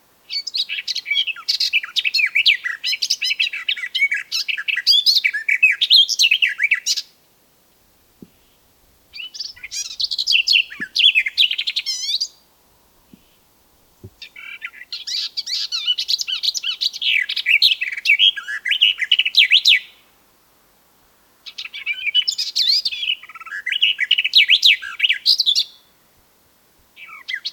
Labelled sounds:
Garden Warbler (Sylvia borin)
- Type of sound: song